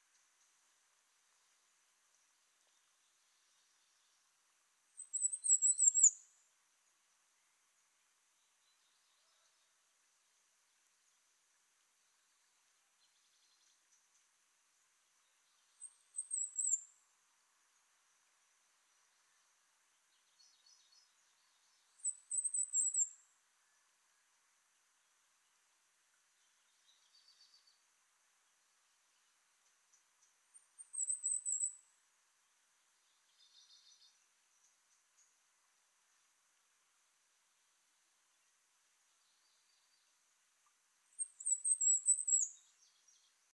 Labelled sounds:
Chestnut-crowned Warbler (Phylloscopus castaniceps)